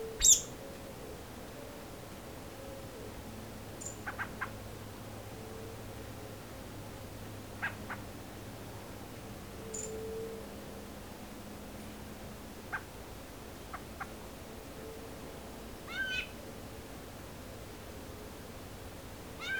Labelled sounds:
Rufous-bellied Thrush (Turdus rufiventris)
- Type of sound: call